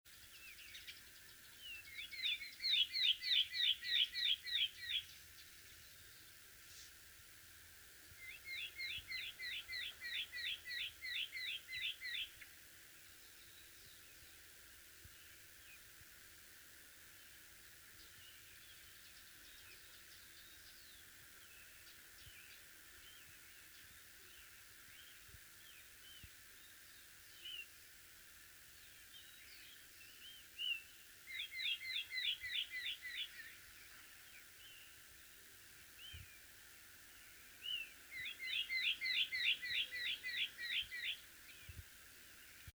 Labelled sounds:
Austral Thrush (Turdus falcklandii)
- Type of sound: call
- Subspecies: magellanicus
- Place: Olmué, Quinta Región, Chile
- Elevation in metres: 180
- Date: 2012-12-30 10:00